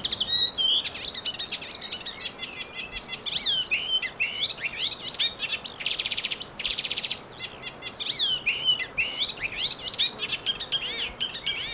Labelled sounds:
Icterine Warbler (Hippolais icterina)
- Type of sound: song